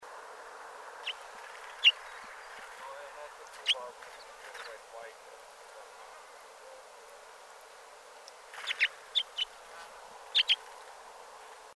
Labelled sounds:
Plain Mountain Finch (Leucosticte nemoricola)
- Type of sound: flight call
- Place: Topliy Klutch, Altai Republic, Russian Federation
- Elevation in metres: 2700
- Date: 2010-06-20